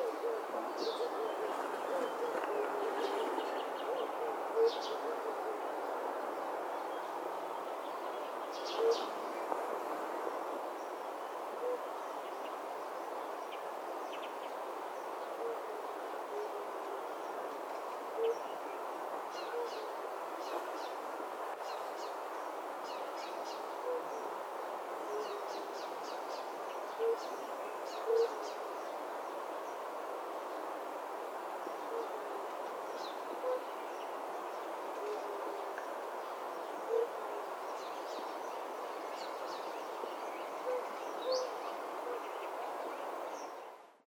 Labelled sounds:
Tambourine Dove (Turtur tympanistria)
- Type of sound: song